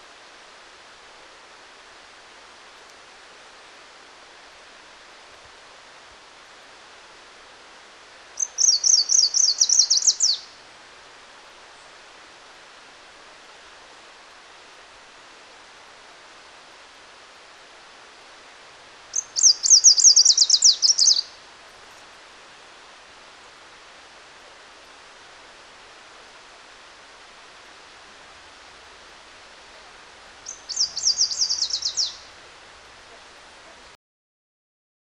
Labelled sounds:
Greenish Warbler (Phylloscopus trochiloides)
- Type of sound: song